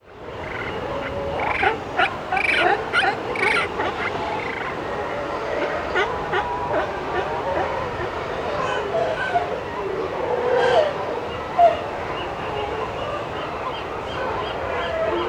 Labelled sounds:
Cassin's Auklet (Ptychoramphus aleuticus)
- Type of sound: song
- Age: adult
- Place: Southeast Farallon Island, San Francisco County, California, United States
- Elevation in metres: 30
- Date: 2023-11-01 23:00
- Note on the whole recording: Calls from one individual, competing acoustically with a whole lot of California Sea Lions; recorded near North Landing